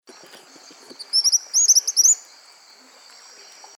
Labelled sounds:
Tropical Kingbird (Tyrannus melancholicus)
- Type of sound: dawn song
- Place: Iberia, Madre de Dios, Peru
- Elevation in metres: 300
- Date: 2011-11-15 04:45
- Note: Natural predawn song from a bird by a street light (before flying off) just as the sky was beginning to lighten up